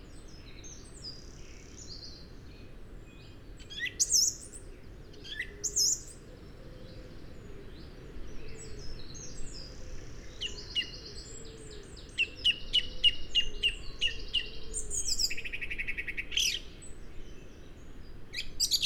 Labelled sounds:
Song Thrush (Turdus philomelos)
- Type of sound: song